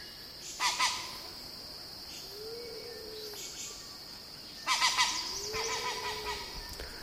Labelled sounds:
Halmahera Paradise-crow (Lycocorax pyrrhopterus)
- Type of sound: alarm call
- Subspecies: morotensis
- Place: Jalan Logging Besar, East Morotai, Morotai Island, North Maluku, Indonesia
- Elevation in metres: 820
- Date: 2014-07-08 06:51